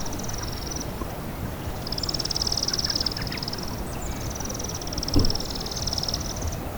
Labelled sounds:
Chestnut-winged Cinclodes (Cinclodes albidiventris)
- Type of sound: song
- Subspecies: oreobates
- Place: Andes, Cerrito, Santander, Colombia
- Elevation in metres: 4100
- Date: 2019-05-25 05:00